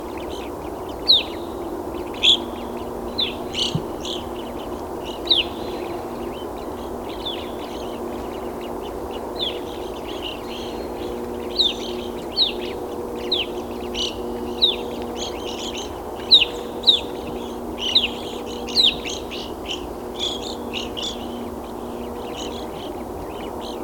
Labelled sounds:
Evening Grosbeak (Hesperiphona vespertina)
- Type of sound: call, flight call
- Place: Morgan Road, near Hixon, Cariboo, British Columbia, Canada
- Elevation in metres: 700
- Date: 2019-03-30 08:49
- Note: Flock of about 35 evening grosbeaks recorded in an area where the birds were eating grit along a road. Equipment: Sony PCM-M10, Sennheiser ME62, and a Telinga 22 inch parabola hand-held